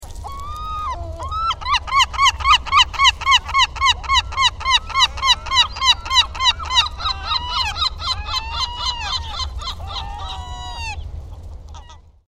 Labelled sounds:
Yellow-legged Gull (Larus michahellis)
- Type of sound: call
- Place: Enseada de Espiñeiro, Arousa, Pontevedra, Galicia, Spain
- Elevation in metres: 0
- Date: 2022-07-19 19:00